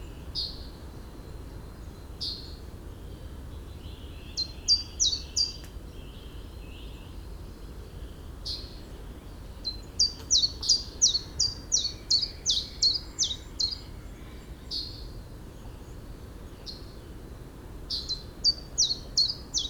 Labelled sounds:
Common Chiffchaff (Phylloscopus collybita)
- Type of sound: song